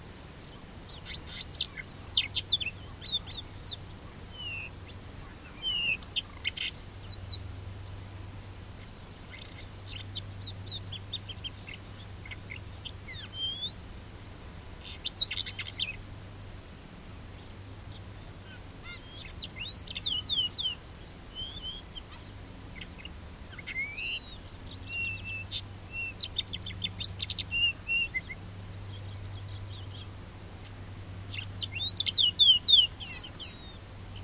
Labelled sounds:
Sabota Lark (Calendulauda sabota)
- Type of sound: song
- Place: Camdeboo Local Municipality (near Kendrew), Western District, Eastern Cape, South Africa
- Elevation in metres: 650
- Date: 2020-10-28 07:00